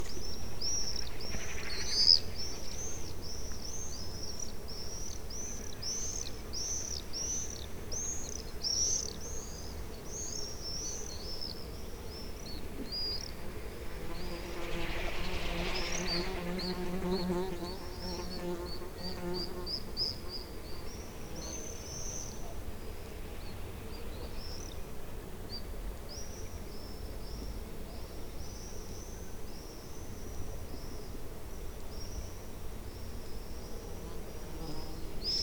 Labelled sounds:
Common Swift (Apus apus)
- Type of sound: song
- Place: Eka, Trögden, Uppland, Sweden
- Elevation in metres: 0
- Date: 2023-06-24 22:13